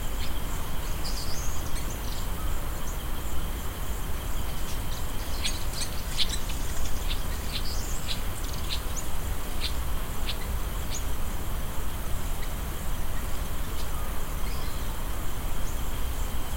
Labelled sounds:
Village Weaver (Ploceus cucullatus)